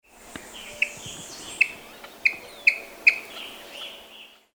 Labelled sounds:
Grenada Flycatcher (Myiarchus nugator)
- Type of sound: call
- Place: Mt. Hartmann Estate, Grenada
- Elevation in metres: 100
- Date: 2010-12-04